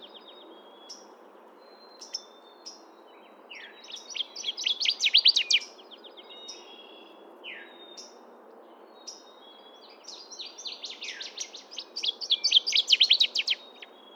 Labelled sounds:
Northern Waterthrush (Parkesia noveboracensis)